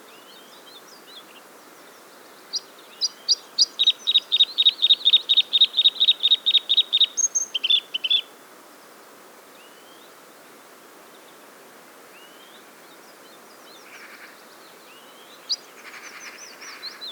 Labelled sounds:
Bluethroat (Luscinia svecica)
- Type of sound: song